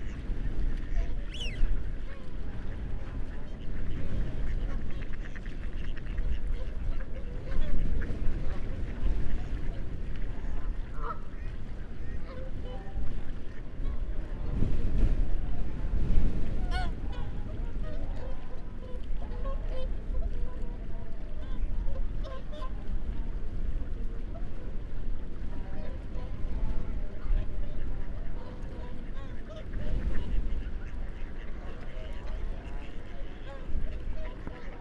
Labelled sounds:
Whooper Swan (Cygnus cygnus)